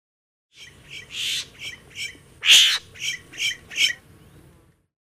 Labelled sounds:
Florida Scrub Jay (Aphelocoma coerulescens)
- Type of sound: flight call
- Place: Scrub Ridge Trail, Merritt Island NWR, Brevard County, Florida, United States
- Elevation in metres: 0
- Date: 2013-08-06 09:53
- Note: two birds fly towards me hoping for food - no luck for them